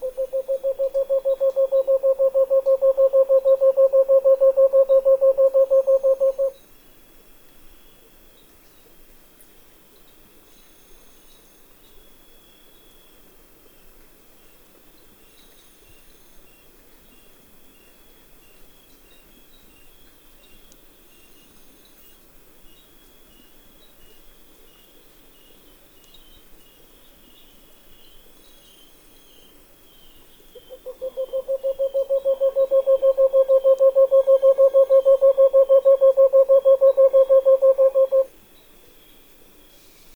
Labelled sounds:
Cinnamon Screech Owl (Megascops petersoni)
- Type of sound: song